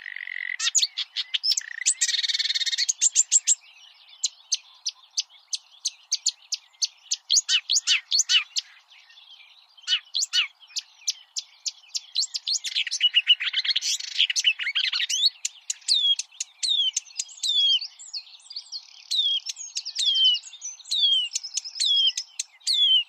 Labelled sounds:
Marsh Warbler (Acrocephalus palustris)
- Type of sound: song